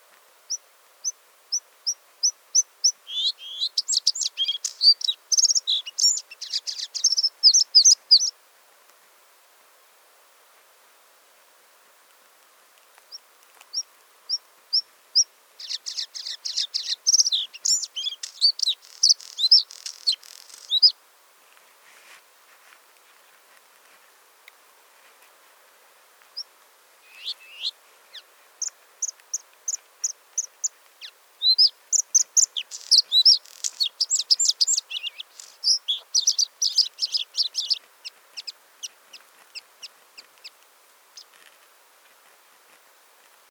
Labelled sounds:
Bluethroat (Luscinia svecica)